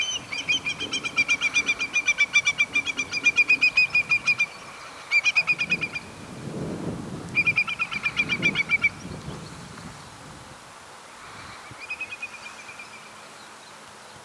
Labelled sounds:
Eurasian Whimbrel (Numenius phaeopus)
- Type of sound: alarm call, flight call
- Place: Cabanas de Tavira (near Cabanas), Tavira, Faro, Portugal
- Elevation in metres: 0
- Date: 2019-05-04 10:46